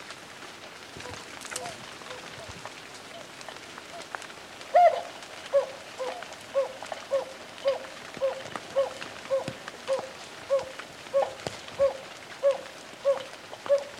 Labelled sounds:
Jocotoco Antpitta (Grallaria ridgelyi)